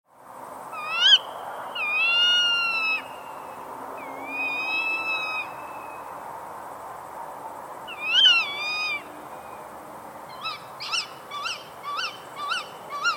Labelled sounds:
Tawny Owl (Strix aluco)
- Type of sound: call, flight call
- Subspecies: aluco
- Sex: female
- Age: adult
- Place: Gmina Baranów (near Baranów), powiat grodziski, Mazowieckie, Poland
- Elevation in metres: 90
- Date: 2021-09-10 06:00